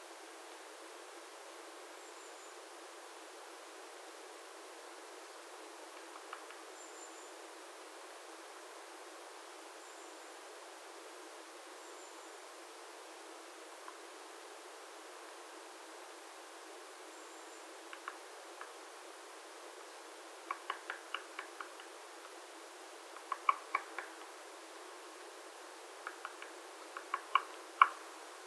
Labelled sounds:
Great Spotted Woodpecker (Dendrocopos major)